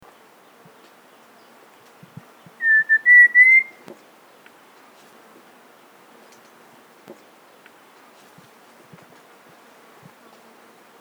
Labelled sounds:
Greater Ground Robin (Amalocichla sclateriana)
- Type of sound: song
- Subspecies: occidentalis
- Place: Papua Barat, nr top of Baliem Valley, Lake Habbema trek, Indonesia
- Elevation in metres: 3300
- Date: 2013-07-22 14:50